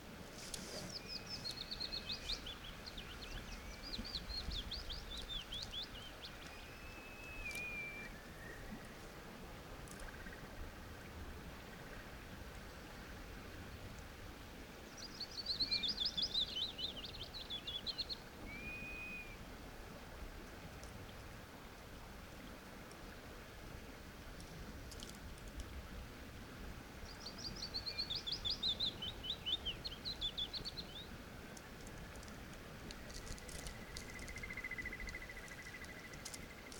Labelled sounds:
Eurasian Whimbrel (Numenius phaeopus)
- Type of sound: song
- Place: Between Nordsätern and Storådörren, Berg, Jämtland County, Sweden
- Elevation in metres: 800
- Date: 2019-06-26 06:30
- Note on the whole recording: Recorded with Telinga Pro 5W, a small parabola and a Stereo DAT mic from inside a tent. Several individuals are heard from different directions, the clearest sound is after 1:22. The soft bumping sounds at the end probably come from reindeers walking close. The river Storån is heard in the background. Some gentle noise reduction done because of this